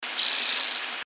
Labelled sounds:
Buff-winged Cinclodes (Cinclodes fuscus)
- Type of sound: call
- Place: Valle Challhuaco, Bariloche (PN Nahuel Huapi), Río Negro, Argentina
- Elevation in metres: 1500
- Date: 2012-11-10
- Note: Figure 9a (Lopez-Lanus in press). C. f. BLL359/10